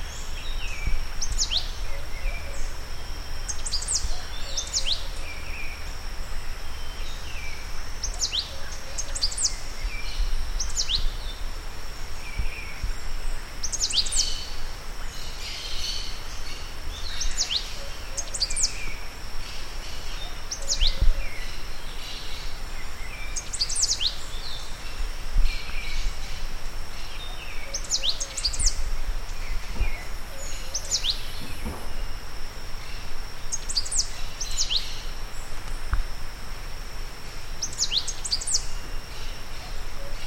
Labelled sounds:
White-lored Euphonia (Euphonia chrysopasta)
- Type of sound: song